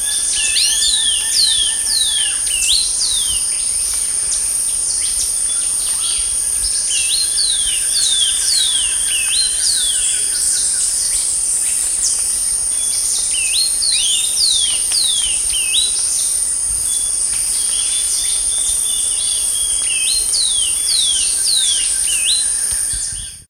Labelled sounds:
White-winged Shrike-Tanager (Lanio versicolor)
- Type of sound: song